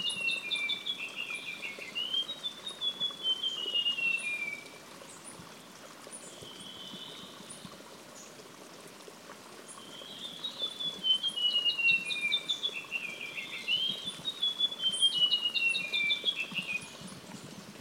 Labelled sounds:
Russet-crowned Warbler (Myiothlypis coronata)
- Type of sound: song